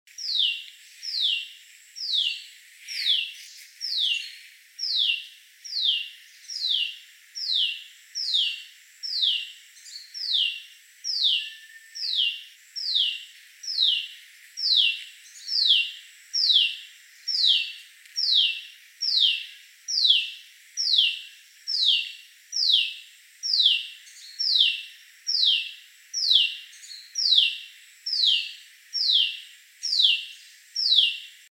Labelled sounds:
Common Tailorbird (Orthotomus sutorius)
- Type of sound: call
- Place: Salim Bird Sanctuary, North Goa, Goa, India
- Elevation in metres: 0
- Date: 2017-12-12 07:30